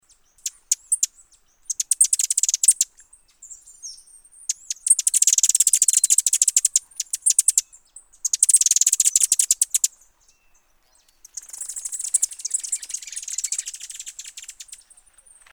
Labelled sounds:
Superciliaried Hemispingus (Thlypopsis superciliaris)
- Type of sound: song
- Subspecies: leucogastra
- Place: Apalla-Andamarca Road, Junin, Peru
- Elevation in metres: 2800
- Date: 2011-09-30 11:40